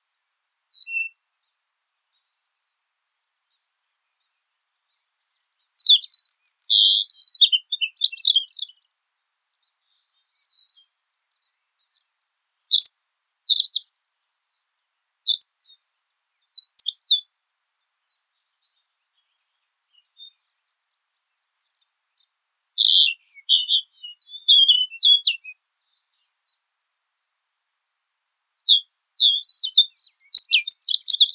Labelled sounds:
European Robin (Erithacus rubecula)
- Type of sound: song